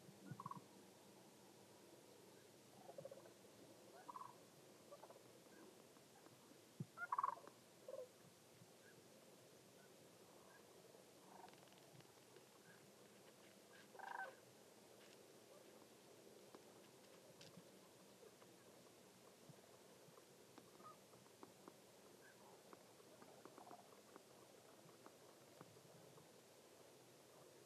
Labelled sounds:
Sandhill Crane (Antigone canadensis)
- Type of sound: call